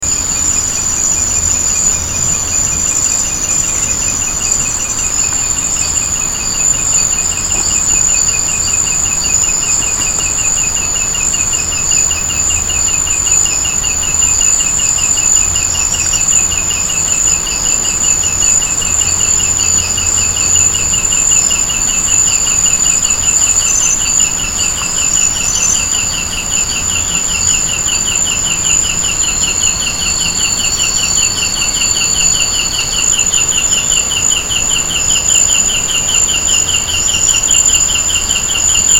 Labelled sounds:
El Oro Tapaculo (Scytalopus robbinsi)
- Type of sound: song
- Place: Buenaventura Reserve, El Oro, Ecuador
- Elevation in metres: 1500
- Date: 2010-02-08 14:00
- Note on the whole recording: large cut of single song